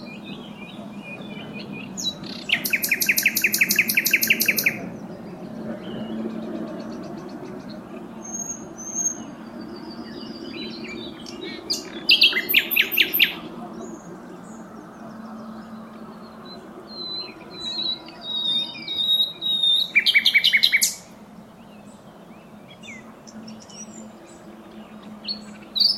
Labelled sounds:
Common Nightingale (Luscinia megarhynchos)
- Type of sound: song